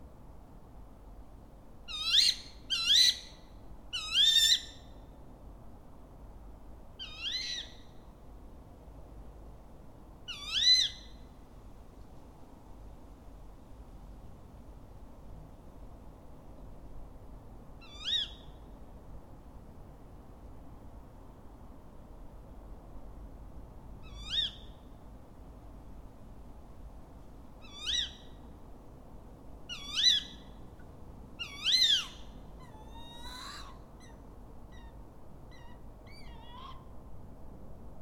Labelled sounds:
Tawny Owl (Strix aluco)
- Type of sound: alarm call
- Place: Great Britain (near London), Greater London, England, United Kingdom
- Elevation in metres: 70
- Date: 2020-07-28 04:25